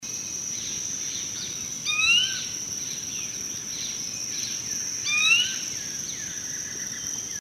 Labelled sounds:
Ecuadorian Thrush (Turdus maculirostris)
- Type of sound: call
- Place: Manabí: Río Ayampe, Ecuador
- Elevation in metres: 25
- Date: 1990-12-30